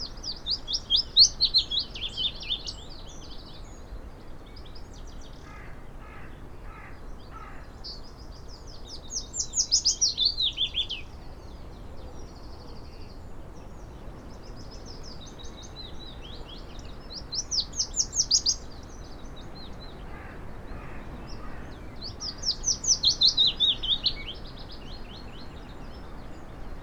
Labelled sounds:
Willow Warbler (Phylloscopus trochilus)
- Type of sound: song